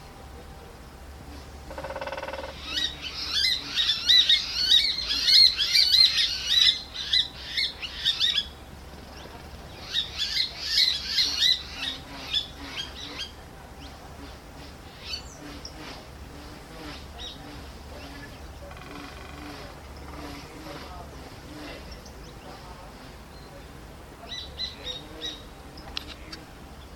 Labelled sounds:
Yellow-fronted Woodpecker (Melanerpes flavifrons)